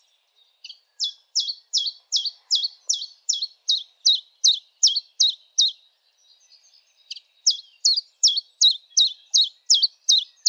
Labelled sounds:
Common Chiffchaff (Phylloscopus collybita)
- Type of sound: song
- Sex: male
- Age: adult
- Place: Čížkov, Plzeň-jih, Plzeňský kraj, Czech Republic
- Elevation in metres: 550
- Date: 2020-03-28 08:00